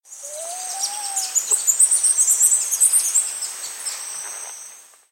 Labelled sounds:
Opal-rumped Tanager (Tangara velia)
- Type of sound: song
- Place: Roura, Beauséjour, French Guiana
- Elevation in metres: 110
- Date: 2019-10-06 16:00